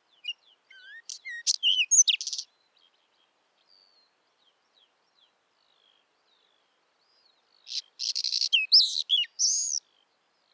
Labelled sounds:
Whinchat (Saxicola rubetra)
- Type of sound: song